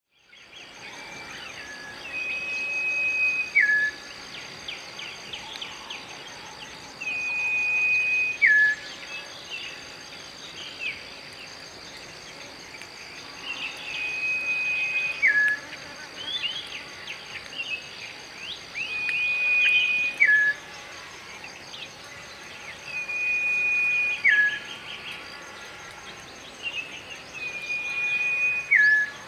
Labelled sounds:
Common Iora (Aegithina tiphia)
- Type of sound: song
- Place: Bardiya National Park, Bardiya, Lumbini Province, Nepal
- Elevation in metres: 170
- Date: 2023-02-25 10:30